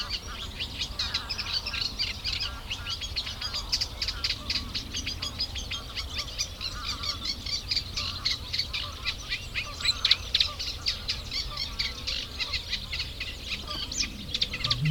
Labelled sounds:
Eurasian Reed Warbler (Acrocephalus scirpaceus)
- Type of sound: song